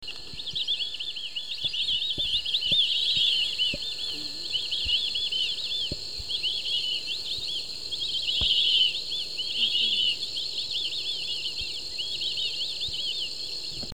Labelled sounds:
White-faced Whistling Duck (Dendrocygna viduata)
- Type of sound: call
- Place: Brazil Londrina - PR, Brazil
- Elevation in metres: 600
- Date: 2010-05-07 7:40